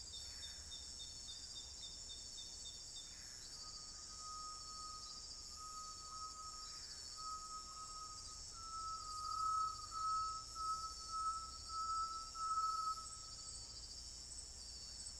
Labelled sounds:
Great Tinamou (Tinamus major)
- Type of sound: song
- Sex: female, male
- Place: Extrema, Bolivia
- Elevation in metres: 260
- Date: 2021-10-15 21:25
- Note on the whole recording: This was original a recording of about 105 minutes. To reduce the lenght we reduced the interval between songs from 20 minutes to 20 seconds. The habitat: mainly bamboo and scrub, a few tall trees were left